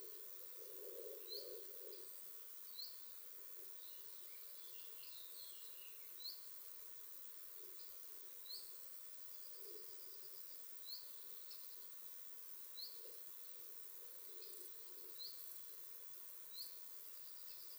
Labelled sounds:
Common Chiffchaff (Phylloscopus collybita)